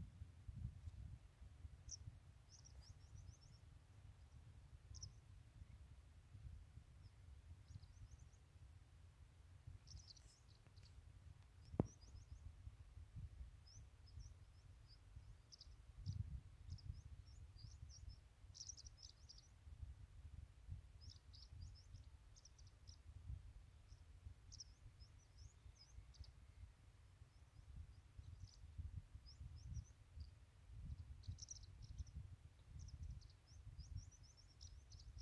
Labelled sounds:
Horned Lark (Eremophila alpestris)